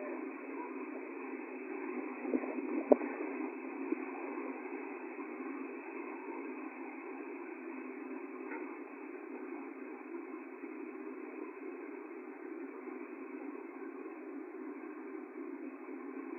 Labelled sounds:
Eurasian Collared Dove (Streptopelia decaocto)
- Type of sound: song